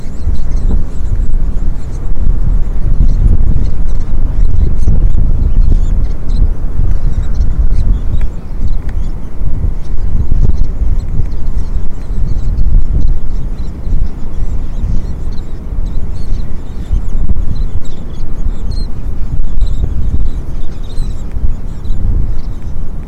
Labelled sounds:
Least Tern (Sternula antillarum)
- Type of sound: call, flight call
- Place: Bragança, Para, Brazil
- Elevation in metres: 10
- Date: 2014-09-17 11:00